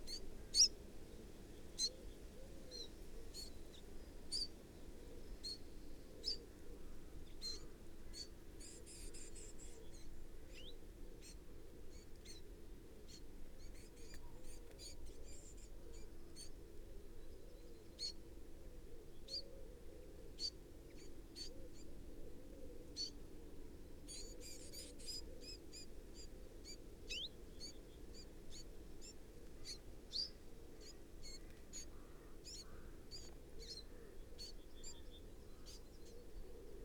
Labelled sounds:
Common Chiffchaff (Phylloscopus collybita)
- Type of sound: call